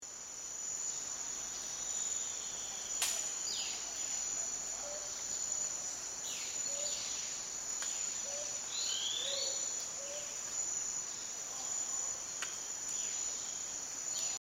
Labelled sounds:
Blue Ground Dove (Claravis pretiosa)
- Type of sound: song
- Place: Lancetilla Botanical Gardens (Tela), Honduras
- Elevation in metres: 30
- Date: 2013-10-12 08:00